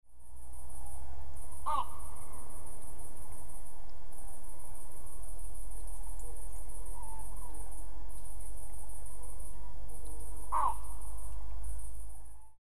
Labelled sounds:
Eurasian Bittern (Botaurus stellaris)
- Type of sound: flight call
- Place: Akcja Siemianowka Bird Ringing Station (near Siemianowka), Podlaskie Voivodeship, Poland
- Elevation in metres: 150
- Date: 2021-09-14 18:30